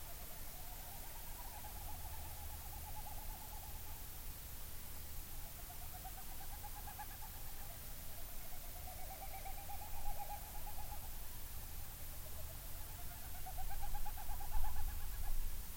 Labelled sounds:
Wilson's Snipe (Gallinago delicata)